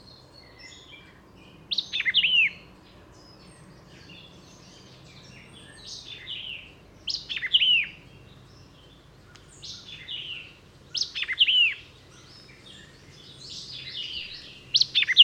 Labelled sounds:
White-eyed Vireo (Vireo griseus)
- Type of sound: song
- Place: New Jersey (near Allentown), Monmouth County, New Jersey, United States
- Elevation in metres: 57
- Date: 2010-07-05 11:00
- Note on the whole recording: 1 minute of longer 20 minute bout for Birdspot :) 2 males converging and counter-singing, with potential song-matching, and excited complex/rambling song